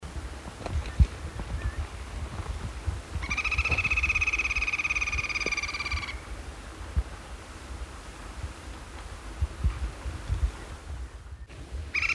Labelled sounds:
Andean Flicker (Colaptes rupicola)
- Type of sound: call, song
- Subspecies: cinereicapillus
- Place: Loja: páramo of Cordillera Las Lagunillas, Ecuador
- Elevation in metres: 3217
- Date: 2004-02-15 09:30